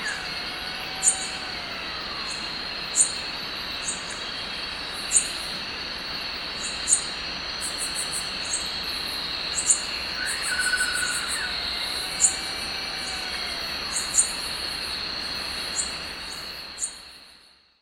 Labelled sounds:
Javan Frogmouth (Batrachostomus javensis)
- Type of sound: song